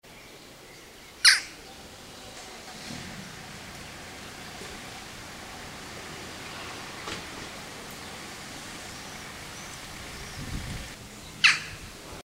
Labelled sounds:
Western Jackdaw (Coloeus monedula)
- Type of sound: call
- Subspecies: spermologus
- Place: Mirepoix, Midi-Pyrenees, France
- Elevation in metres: 300
- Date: 2011-05-14
- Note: Several around the church on the gargoyles